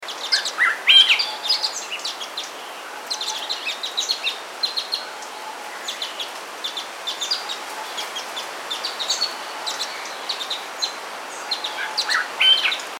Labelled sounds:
Black-browed Greenbul (Arizelocichla fusciceps)
- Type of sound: song
- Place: Malawi, Nyika NP, Acacia stand, Northern Region
- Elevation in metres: 1900
- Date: 2015-11-30 09:42